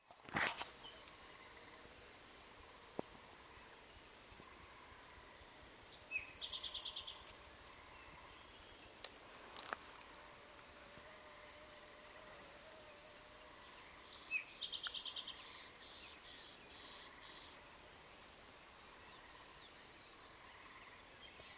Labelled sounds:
Clay-colored Sparrow (Spizella pallida)
- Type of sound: song
- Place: Cavan-Monaghan (near Cavan), Peterborough County, Ontario, Canada
- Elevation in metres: 320
- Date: 2015-06-08 20:00
- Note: Singing from overgrown field. Two individuals singing at same time. Pretty close...as close as I have ever been to CCSP. EATO may be louder and stand out in recording